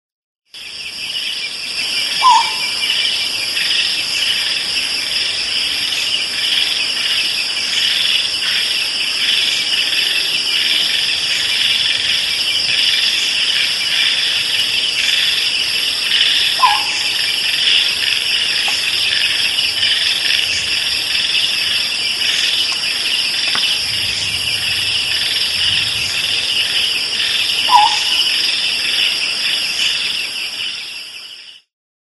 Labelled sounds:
Sunda Scops Owl (Otus lempiji)
- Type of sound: call
- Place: KSNP; Kuala Selangor, Selangor, Malaysia
- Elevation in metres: 10
- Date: 2015-12-31 19:30